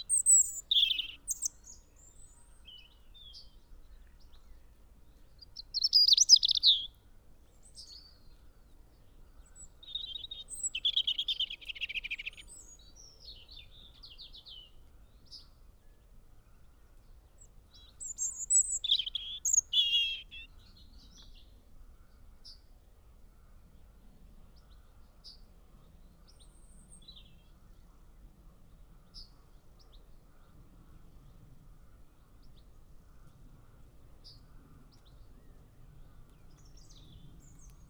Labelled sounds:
European Robin (Erithacus rubecula)
- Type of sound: song